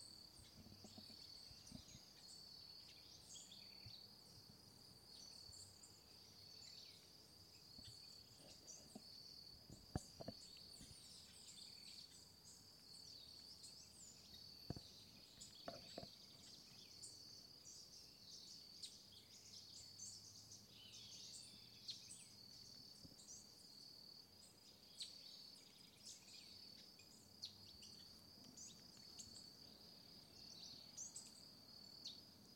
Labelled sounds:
Flame-crested Tanager (Loriotus cristatus)
- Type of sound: call